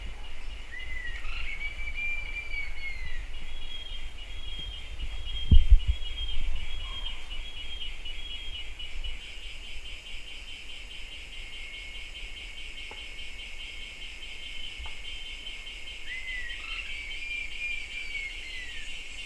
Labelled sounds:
Dusky-tailed Flatbill (Ramphotrigon fuscicauda)
- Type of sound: song
- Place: Sinop, Mato Grosso, Brazil
- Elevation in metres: 340
- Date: 2021-10-09 08:00